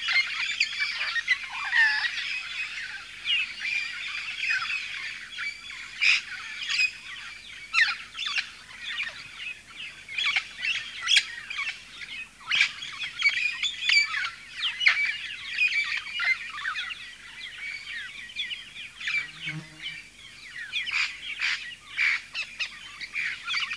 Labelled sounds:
Red-lored Amazon (Amazona autumnalis)
- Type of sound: call